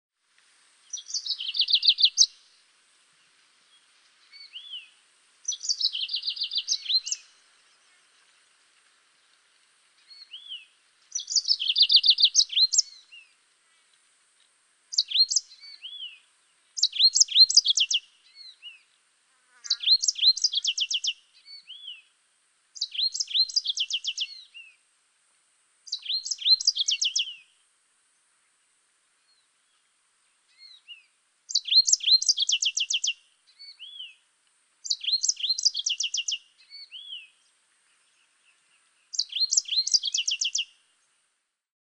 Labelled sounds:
Yellow-fronted Canary (Crithagra mozambica)
- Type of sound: song
- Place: Kiang West, Lower River, Gambia
- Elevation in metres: 40
- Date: 2018-06-20 16:45
- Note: Quite some noise by strong afternoon winds